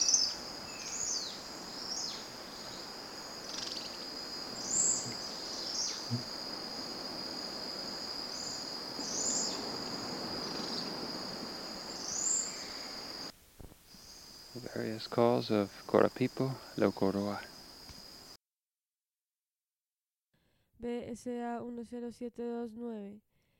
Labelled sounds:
White-ruffed Manakin (Corapipo altera)